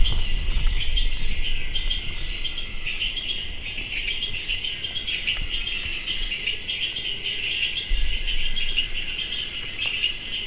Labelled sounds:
Speckled Spinetail (Cranioleuca gutturata)
- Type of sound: song
- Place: CICRA, PE, Peru
- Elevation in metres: 350
- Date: 2007-09-29 05:16
- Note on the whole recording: Habitat: Terra firme. Weather: humid, cloudy/smoky. Perch height: 15m. Distance to observer: ?m. Id-ed by: Voice. Sex of main vocalizer: ?. Number vocalizing: 1